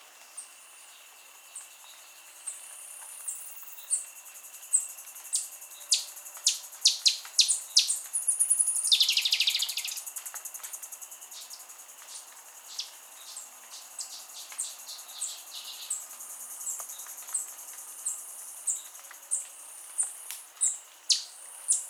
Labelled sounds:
Common Bush Tanager (Chlorospingus flavopectus)
- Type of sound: song